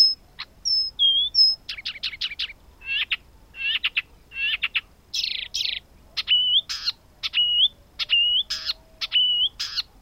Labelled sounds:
Blyth's Reed Warbler (Acrocephalus dumetorum)
- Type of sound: song